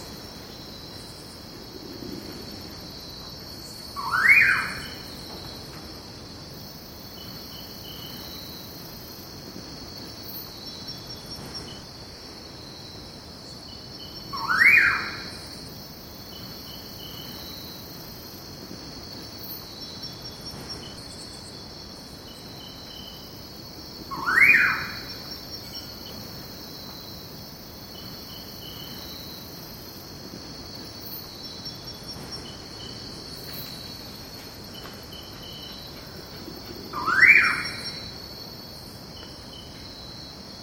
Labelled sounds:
Pauraque (Nyctidromus albicollis)
- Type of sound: song
- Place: Los Llanos, Apure, Venezuela
- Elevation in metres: 90
- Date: 2006-12-17 00:00